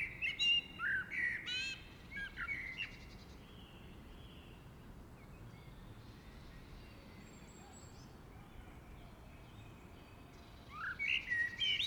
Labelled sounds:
Common Blackbird (Turdus merula)
- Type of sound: song